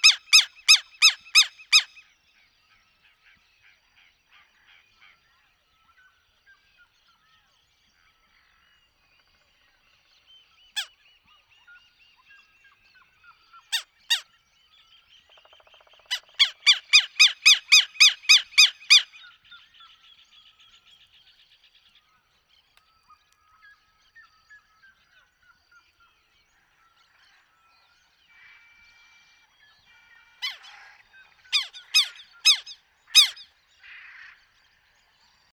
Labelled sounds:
Southern Lapwing (Vanellus chilensis)
- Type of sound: call